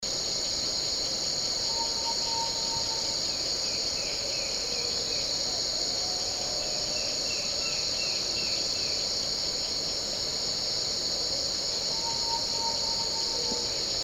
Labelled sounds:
Thrush-like Antpitta (Myrmothera campanisona)
- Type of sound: song
- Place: Bosque Camino Chagra II / Comunidad Guacamayo - Araracuara / Solano, Caqueta, Colombia
- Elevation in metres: 130
- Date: 2022-02-19 07:30